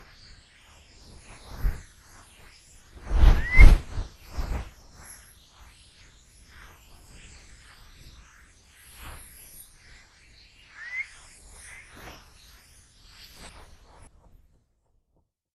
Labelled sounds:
Black-and-white Monjita (Heteroxolmis dominicana)
- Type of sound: song
- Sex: female
- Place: Paso Morales, Uruguay
- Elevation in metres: 30
- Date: 2022-05-24 11:00